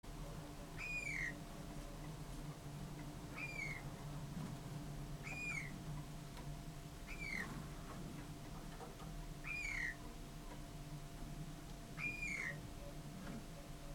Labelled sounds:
Eurasian Bullfinch (Pyrrhula pyrrhula)
- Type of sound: quiet-call
- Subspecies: pyrrhula
- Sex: male
- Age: adult
- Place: Cheboksary, gorod Cheboksary, Республика Чувашская - Чувашия, Russian Federation
- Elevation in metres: 180
- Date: 2020-05-22 07:00
- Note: male invites the female to the nest